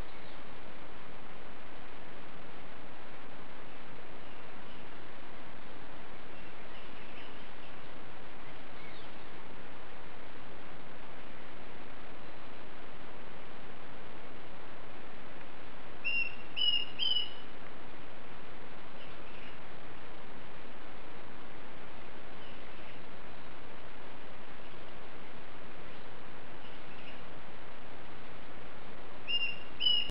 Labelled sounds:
Cundinamarca Antpitta (Grallaria kaestneri)
- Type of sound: song